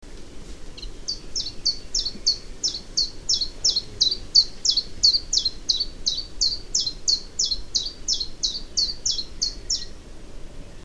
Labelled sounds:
Common Chiffchaff (Phylloscopus collybita)
- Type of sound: song
- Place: F65 - AGOS-VIDALOS, Le Pibeste, France
- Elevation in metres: 300
- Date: 2009-05-27